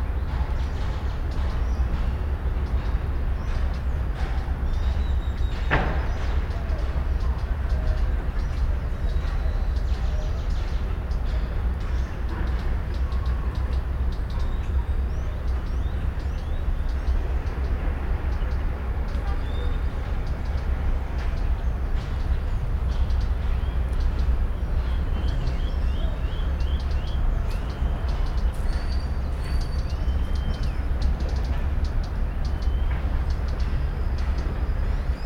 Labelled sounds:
Green Kingfisher (Chloroceryle americana)
- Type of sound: song